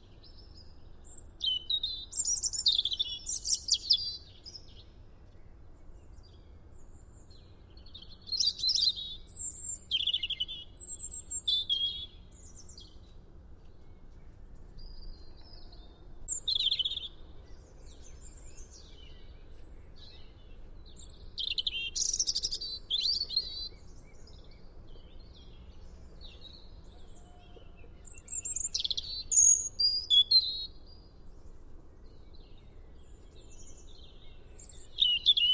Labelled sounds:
European Robin (Erithacus rubecula)
- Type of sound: song